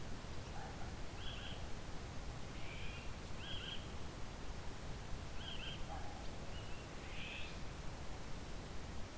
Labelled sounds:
Eurasian Golden Oriole (Oriolus oriolus)
- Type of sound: alarm call, call
- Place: Gmina Dębica (near Dębica), Powiat dębicki, Podkarpackie, Poland
- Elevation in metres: 320
- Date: 2022-08-21 05:30